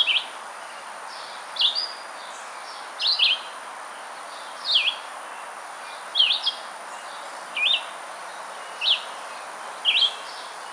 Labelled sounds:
Red-eyed Vireo (Vireo olivaceus)
- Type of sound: song